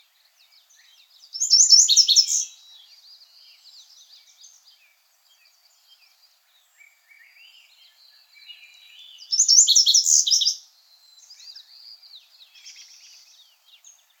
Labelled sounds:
Lazuli Bunting (Passerina amoena)
- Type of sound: song
- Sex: male
- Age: adult
- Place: North Luckiamute Landing SNA, Polk County, Oregon, United States
- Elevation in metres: 50
- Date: 2021-06-30 07:24